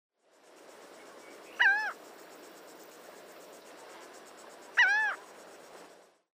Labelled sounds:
Laughing Gull (Leucophaeus atricilla)
- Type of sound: call
- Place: Biolab Road, Canaveral National Seashore, Brevard County, Florida, United States
- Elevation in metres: 0
- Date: 2013-07-07 12:24